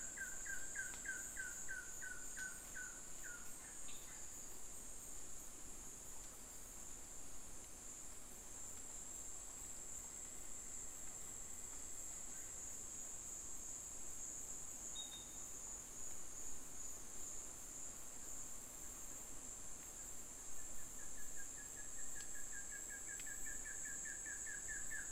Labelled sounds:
Buff-throated Woodcreeper (Xiphorhynchus guttatus)
- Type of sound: song